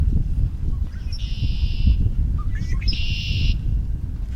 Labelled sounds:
Red-winged Blackbird (Agelaius phoeniceus)
- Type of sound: song
- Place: Ile des Soeurs, Canada
- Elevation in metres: 10
- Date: 2015-03-29 10:00